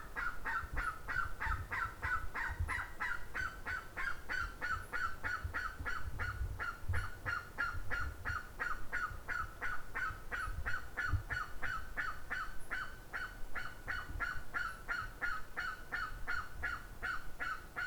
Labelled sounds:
Andean Guan (Penelope montagnii)
- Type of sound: call
- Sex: male
- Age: adult
- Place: Reserva Guaquira, Vereda Pueblo Nuevo, Ubaque, Cundinamarca, Colombia
- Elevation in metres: 2800
- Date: 2020-01-06 07:30
- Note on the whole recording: Same male as on previous recordings